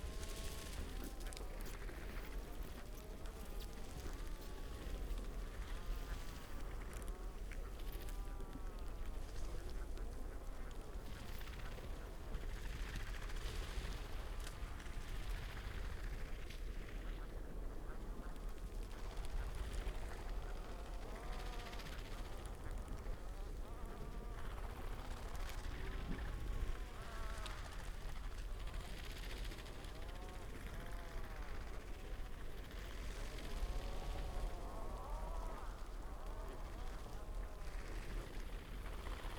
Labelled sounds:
Atlantic Puffin (Fratercula arctica)
- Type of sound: call